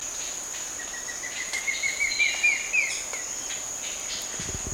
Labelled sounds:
Greyish Mourner (Rhytipterna simplex)
- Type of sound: call
- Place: Caño Colorado, Monagas, Venezuela
- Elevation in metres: 0
- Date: 1994-03-05
- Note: ID certainty 100%. (Archiv. tape 8 side A track 44 seq. C)